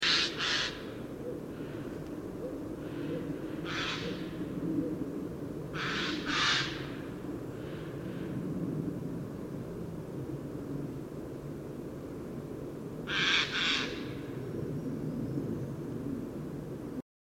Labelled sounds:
Eurasian Jay (Garrulus glandarius)
- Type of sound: alarm call
- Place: Saint-Martin-d'Uriage, Isère, Auvergne-Rhône-Alpes, France
- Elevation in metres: 1100
- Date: 2020-01-03 09:30